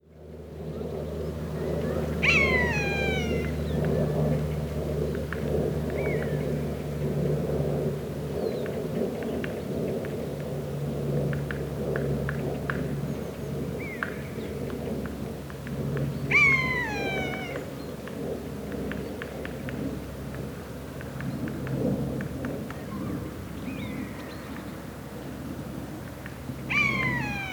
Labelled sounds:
Common Buzzard (Buteo buteo)
- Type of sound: call, flight call
- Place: Enzkreis (near Mühlacker), Karlsruhe, Baden-Württemberg, Germany
- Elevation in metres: 200
- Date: 2019-10-27 14:52